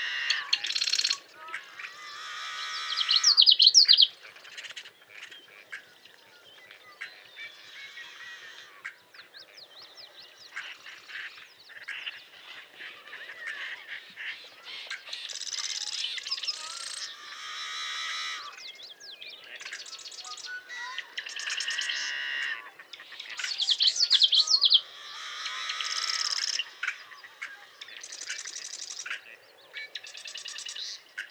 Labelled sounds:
Marsh Wren (Cistothorus palustris)
- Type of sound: song